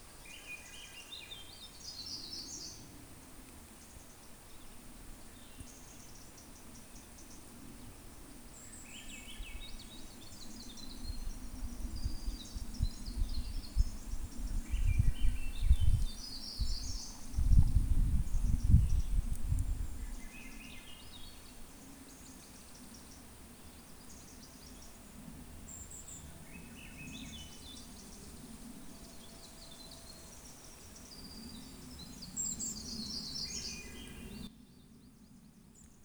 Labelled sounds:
Swainson's Thrush (Catharus ustulatus)
- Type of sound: song